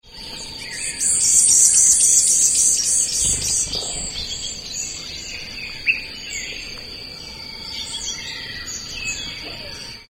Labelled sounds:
White-eared Ground Sparrow (Melozone leucotis)
- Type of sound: song
- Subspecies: occipitalis
- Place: los tarrales, Guatemala
- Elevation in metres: 800
- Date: 2011-04-18 06:00
- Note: Moist evergreen forest